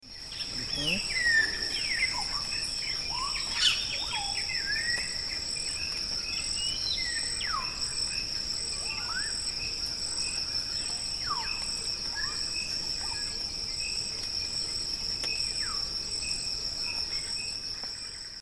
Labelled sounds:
Grey Parrot (Psittacus erithacus)
- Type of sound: flight call
- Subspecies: erithacus
- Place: Forêt d'Ebogo, Nyong-et-So, Cameroon
- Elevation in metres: 650
- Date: 2012-12-16 06:45
- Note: Two birds flying over just above the canopy, early morning